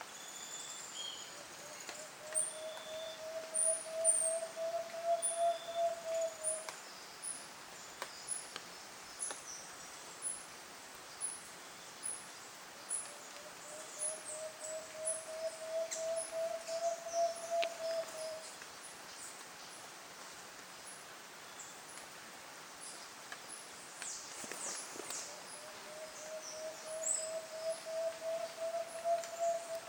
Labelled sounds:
Plain-backed Antpitta (Grallaria haplonota)
- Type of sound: song